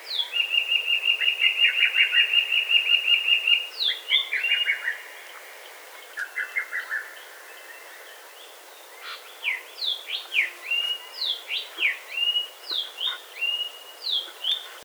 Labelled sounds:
Ashy Drongo (Dicrurus leucophaeus)
- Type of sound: song
- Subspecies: hopwoodi
- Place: Eaglenest Wildlife Sanctuary, Arunachal Pradesh, India
- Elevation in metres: 2000
- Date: 2013-04-29 02:35
- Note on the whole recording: Singing in the night